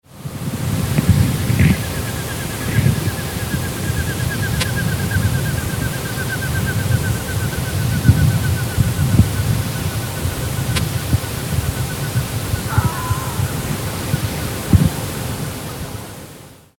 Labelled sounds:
Common Goldeneye (Bucephala clangula)
- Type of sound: wing noise in flight
- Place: Sövdesjön, Sweden
- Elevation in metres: 40
- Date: 1983-01-31
- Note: Tape ref. 1B 22-23